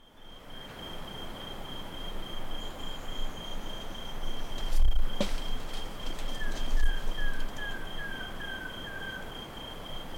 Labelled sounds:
Gorgeted Wood Quail (Odontophorus strophium)
- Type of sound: call
- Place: PNN Alto Guanentá-Reserva Cachalú, Encino, Santander, Colombia
- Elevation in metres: 2000